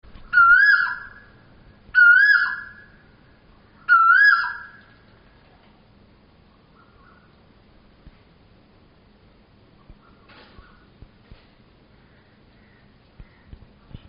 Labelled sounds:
Asian Koel (Eudynamys scolopaceus)
- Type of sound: call
- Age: adult
- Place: Peninsular Malaysia (near Skudai), Johor, Malaysia
- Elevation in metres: 20
- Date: 2020-09-28 06:30
- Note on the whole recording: Recorded with Zoom H1N during just before dawn. Bird was not visible throughout the day but it was dark during the recording